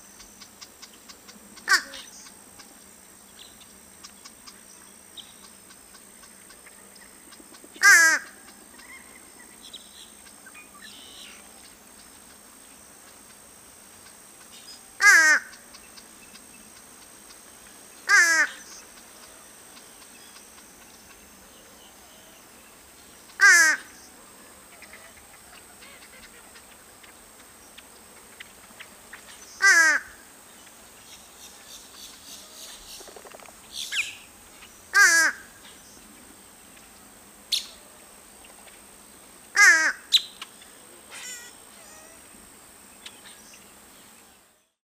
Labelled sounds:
Fish Crow (Corvus ossifragus)
- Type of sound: call